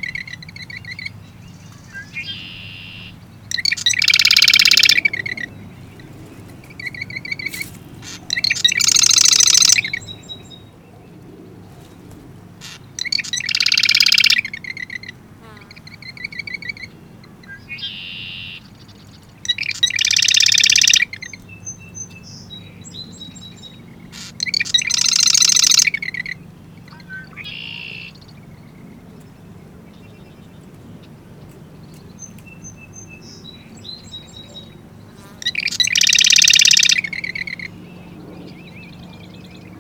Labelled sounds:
Marsh Wren (Cistothorus palustris)
- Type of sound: song